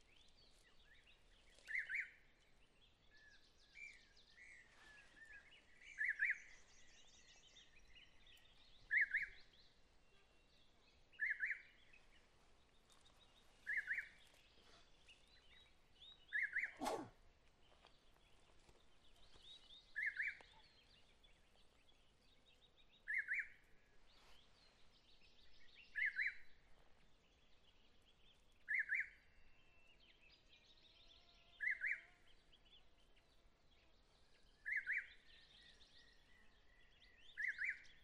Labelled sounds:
Black-streaked Scimitar Babbler (Erythrogenys gravivox)
- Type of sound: call